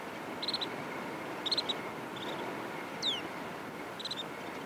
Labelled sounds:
Snow Bunting (Plectrophenax nivalis)
- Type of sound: flight call
- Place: Vicq-sur-Mer, Manche, Normandie, France
- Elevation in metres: 0
- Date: 2020-11-30 15:00